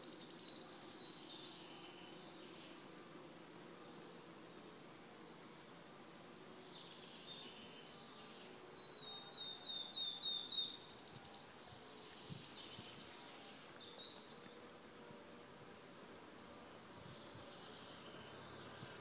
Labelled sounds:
Wood Warbler (Phylloscopus sibilatrix)
- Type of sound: song